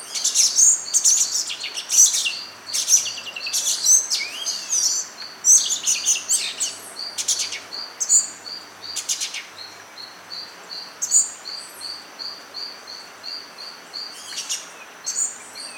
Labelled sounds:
Ochre-breasted Tanager (Chlorothraupis stolzmanni)
- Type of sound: call